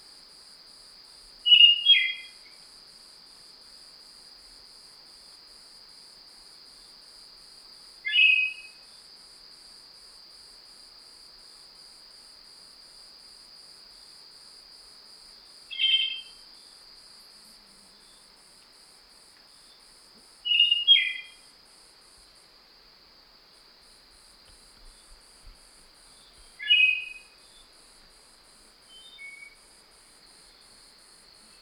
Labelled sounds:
Speckled Nightingale-Thrush (Catharus maculatus)
- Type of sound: song